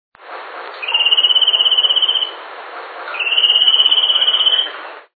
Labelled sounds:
Trilling Gnatwren (Ramphocaenus melanurus)
- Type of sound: song
- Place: Nueva Becal, Campeche, Mexico